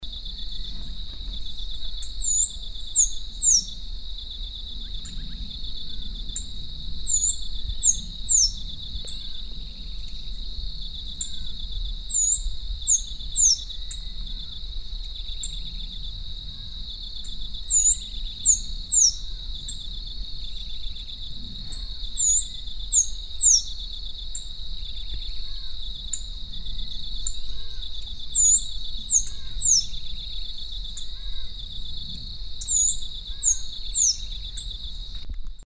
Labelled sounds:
Half-collared Sparrow (Arremon semitorquatus)
- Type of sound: call, song
- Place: Juiz de Fora, Minas Gerais, Brazil
- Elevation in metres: 800
- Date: 2015-05-14 07:51